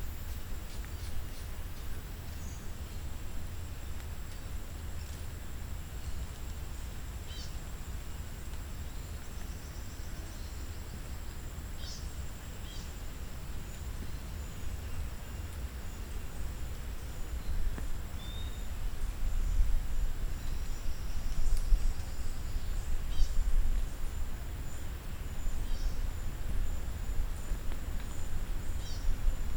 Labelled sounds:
White-browed Gnatcatcher (Polioptila bilineata)